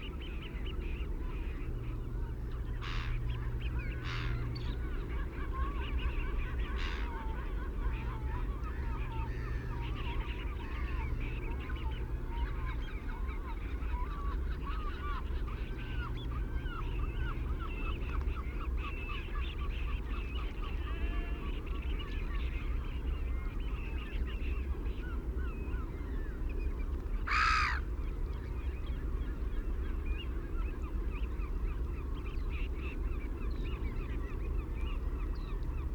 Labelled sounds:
Black-headed Gull (Chroicocephalus ridibundus)